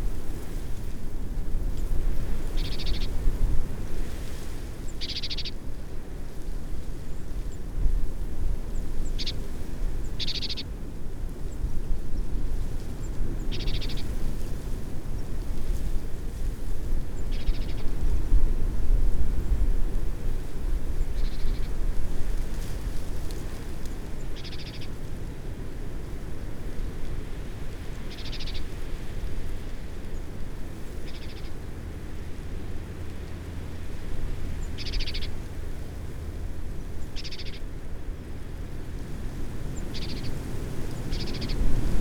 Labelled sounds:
Great Tit (Parus major)
- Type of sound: call